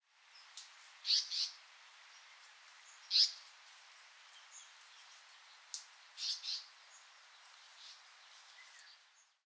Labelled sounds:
Indian Paradise Flycatcher (Terpsiphone paradisi)
- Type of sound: call
- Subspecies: leucogaster
- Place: Yakhchi Mina, Darvoz, Gorno-Badakhshan Autonomous Province, Tajikistan
- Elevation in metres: 1100
- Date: 2022-06-15 17:00